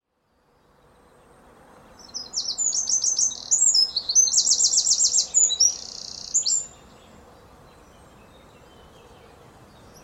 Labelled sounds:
Eurasian Wren (Troglodytes troglodytes)
- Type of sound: song
- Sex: male
- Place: Ancoradouro, Gondarém, Vila Nova de Cerveira, Viana do Castelo, Portugal
- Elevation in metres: 10
- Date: 2022-06-17 12:46